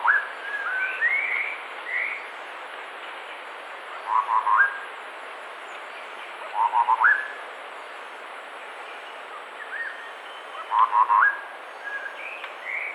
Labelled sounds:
White-browed Scimitar Babbler (Pomatorhinus schisticeps)